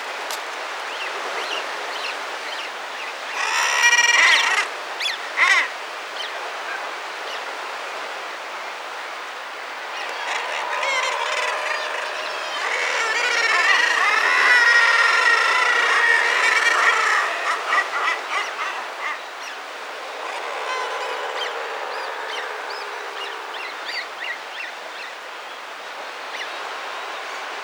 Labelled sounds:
Common Murre (Uria aalge)
- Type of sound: alarm call, begging call, call, flight call
- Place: Onverdarnes, Iceland
- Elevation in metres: 0
- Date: 2018-08-16 08:00